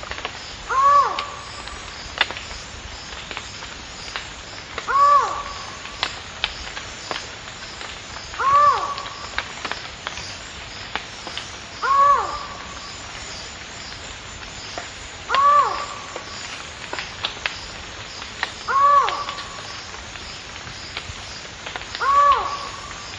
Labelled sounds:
Collared Forest Falcon (Micrastur semitorquatus)
- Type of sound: song